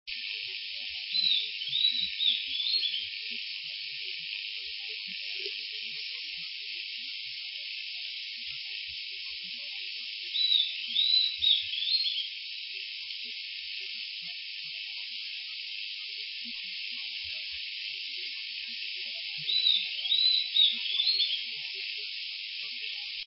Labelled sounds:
Southern Antpipit (Corythopis delalandi)
- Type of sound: song
- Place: Buri, São Paulo State, Brazil
- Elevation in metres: 580